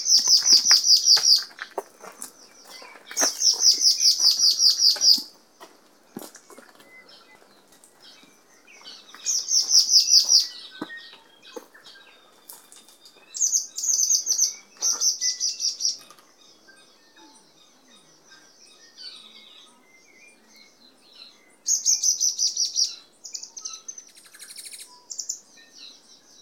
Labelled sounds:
Whitehead (Mohoua albicilla)
- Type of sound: call
- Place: Tiritiri Matangi Island, New Zealand
- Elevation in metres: 60
- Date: 2018-11-28 11:30